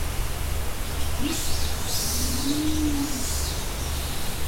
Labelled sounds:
Pied Imperial Pigeon (Ducula bicolor)
- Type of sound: call
- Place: Pulau Perhentian Besar, Malaysia
- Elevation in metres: 5
- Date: 2019-06-01 17:30